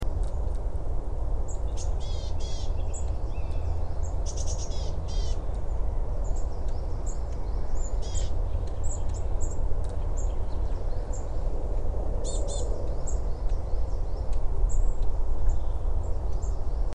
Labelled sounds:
Willow Tit (Poecile montanus)
- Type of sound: alarm call
- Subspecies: kleinschmidti
- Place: Bagmere Nature Reserve, Cheshire, United Kingdom
- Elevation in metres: 80
- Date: 2018-02-16 13:30